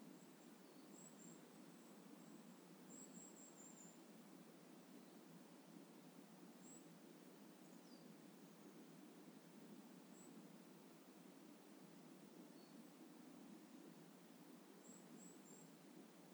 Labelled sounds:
Goldcrest (Regulus regulus)
- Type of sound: call